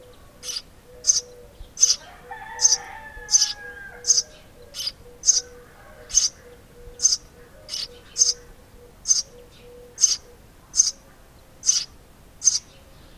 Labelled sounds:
Eurasian Tree Sparrow (Passer montanus)
- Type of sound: alarm call, begging call, hatchling or nestling, se
- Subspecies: montanus
- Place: Körösnagyharsány, Sarkad District, Békés County, Hungary
- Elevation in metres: 90
- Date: 2021-08-21 08:15